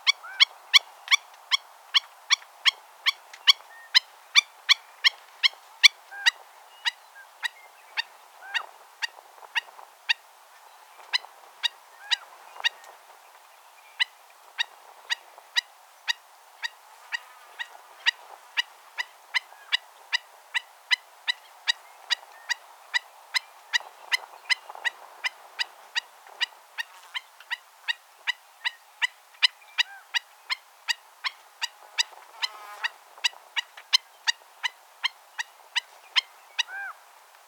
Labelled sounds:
Black-necked Stilt (Himantopus mexicanus)